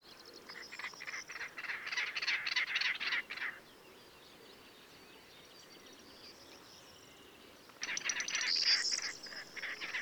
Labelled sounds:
Great Spotted Cuckoo (Clamator glandarius)
- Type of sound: call
- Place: West Jaraicejo, Extremadura, Spain
- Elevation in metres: 440
- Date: 2013-04-02 19:29